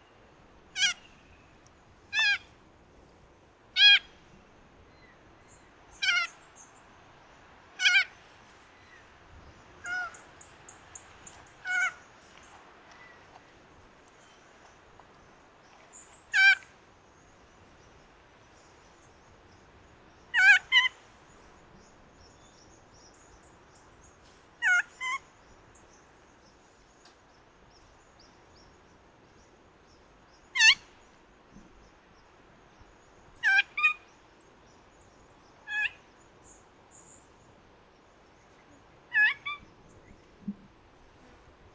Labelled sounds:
Green Rosella (Platycercus caledonicus)
- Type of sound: call